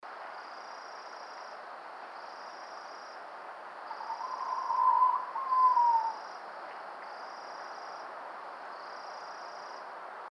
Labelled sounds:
Philippine Pitta (Erythropitta erythrogaster)
- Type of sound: song
- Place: Park HQ lower area, Samar Island NP, Eastern Visayas, Philippines
- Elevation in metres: 190
- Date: 2020-02-17 15:48